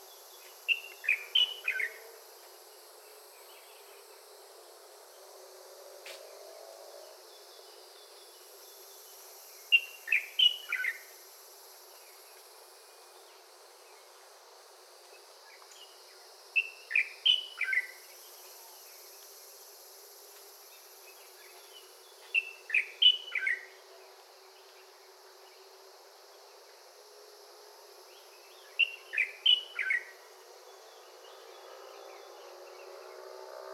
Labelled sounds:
Light-vented Bulbul (Pycnonotus sinensis)
- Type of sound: song